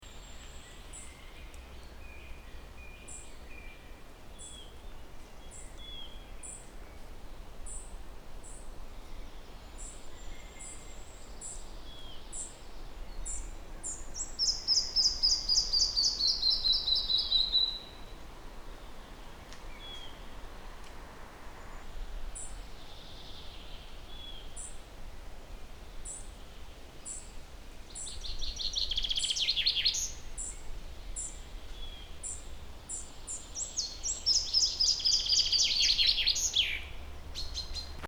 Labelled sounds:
Red-breasted Flycatcher (Ficedula parva)
- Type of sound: song
- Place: Gmina Białowieża (near Białowieża), hajnowski, podlaskie, Poland
- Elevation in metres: 160
- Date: 2016-05-25 20:00